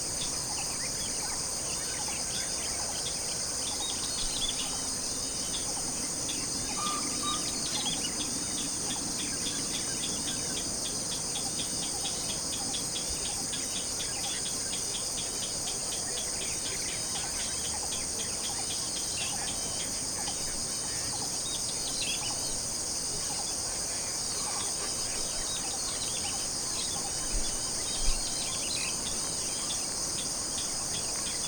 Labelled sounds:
Slaty-breasted Rail (Lewinia striata)
- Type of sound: song